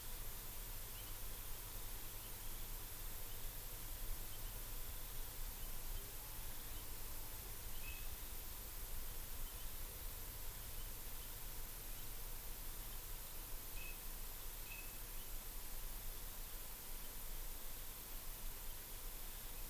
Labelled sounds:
Green-winged Teal (Anas carolinensis)
- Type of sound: call